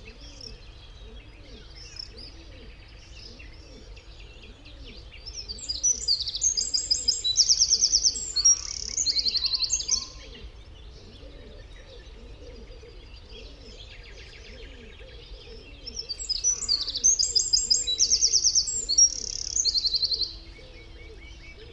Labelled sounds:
Eurasian Wren (Troglodytes troglodytes)
- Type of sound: call